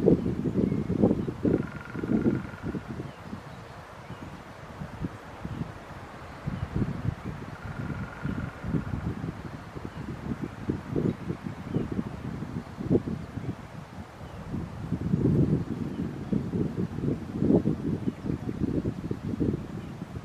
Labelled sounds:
Lesser Spotted Woodpecker (Dryobates minor)